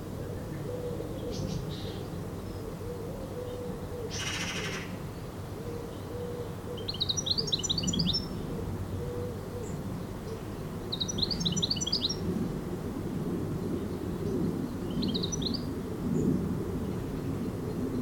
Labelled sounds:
European Goldfinch (Carduelis carduelis)